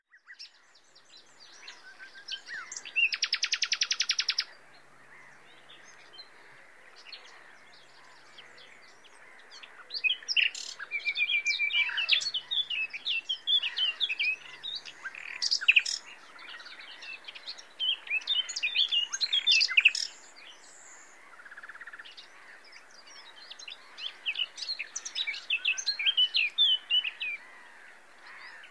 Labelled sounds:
Common Nightingale (Luscinia megarhynchos)
- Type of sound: song
- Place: Medway, England, United Kingdom
- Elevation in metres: 0
- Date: 2017-04-28 12:00